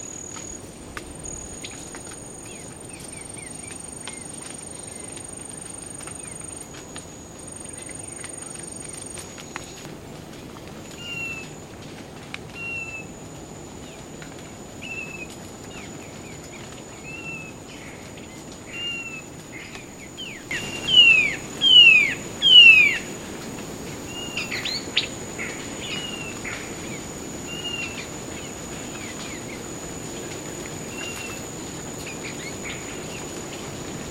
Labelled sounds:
Short-tailed Babbler (Pellorneum malaccense)